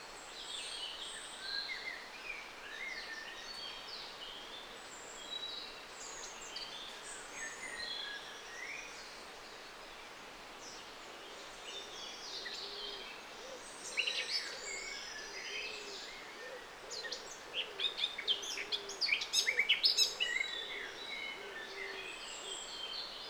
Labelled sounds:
Eurasian Blackcap (Sylvia atricapilla)
- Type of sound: song